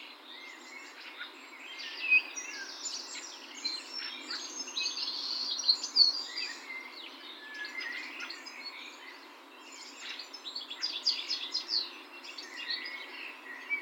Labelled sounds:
European Goldfinch (Carduelis carduelis)